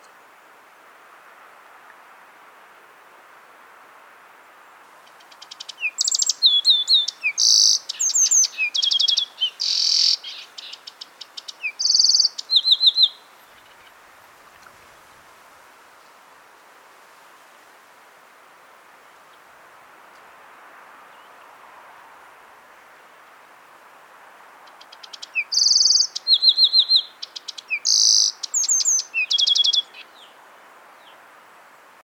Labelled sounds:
Grass Wren (Cistothorus platensis)
- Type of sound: song